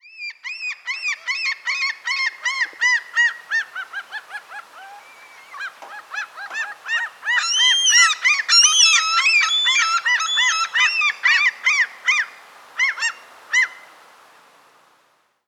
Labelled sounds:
Common Gull (Larus canus)
- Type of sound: song
- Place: Levanger, Levanger, Nord-Trøndelag, Norway
- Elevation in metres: 20
- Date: 2014-06-06 08:30